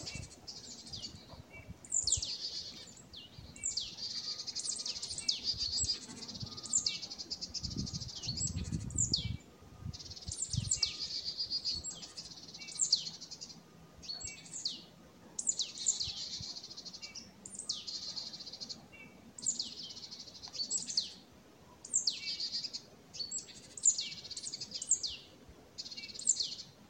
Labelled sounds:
Eurasian Bullfinch (Pyrrhula pyrrhula)
- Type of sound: call
- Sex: female
- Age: adult
- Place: Kopačevo, Općina Bilje, Osijek-Baranja County, Croatia
- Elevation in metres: 80
- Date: 2022-02-23 12:30